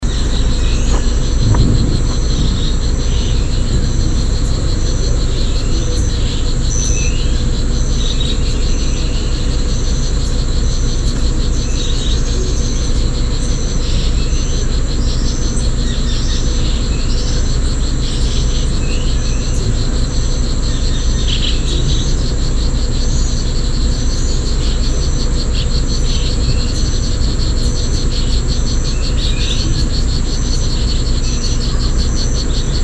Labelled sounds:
Olive-backed Euphonia (Euphonia gouldi)
- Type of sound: call
- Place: La Selva Biological Station, Sarapiqui, Heredia, Costa Rica
- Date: 2010-06-20 8:01